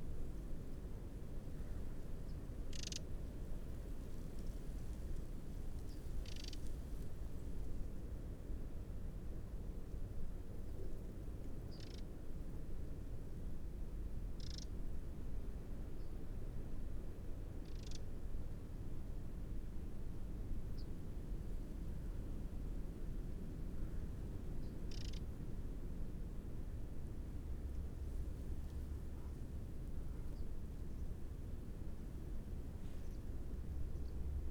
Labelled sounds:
Eurasian Wren (Troglodytes troglodytes)
- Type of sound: call